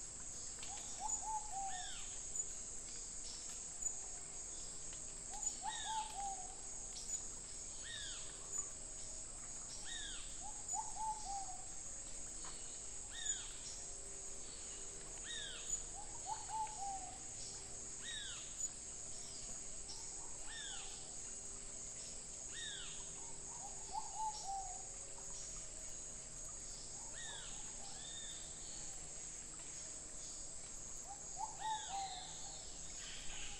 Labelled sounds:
Ruddy Pigeon (Patagioenas subvinacea)
- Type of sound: song